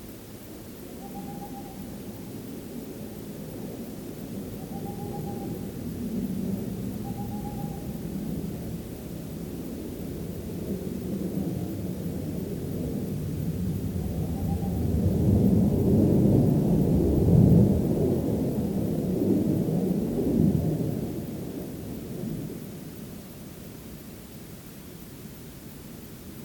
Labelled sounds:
Boreal Owl (Aegolius funereus)